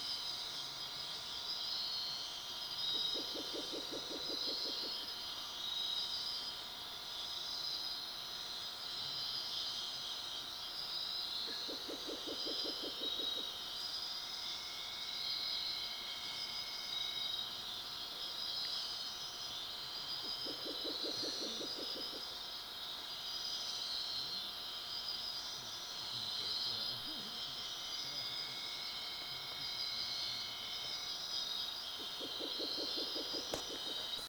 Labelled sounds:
Spectacled Owl (Pulsatrix perspicillata)
- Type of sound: song